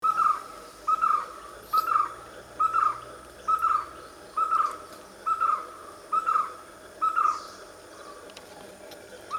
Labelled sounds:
White-cheeked Barbet (Psilopogon viridis)
- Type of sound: call
- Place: Nilambur, Malappuram, Kerala, India
- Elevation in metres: 30
- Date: 2014-03-02 09:00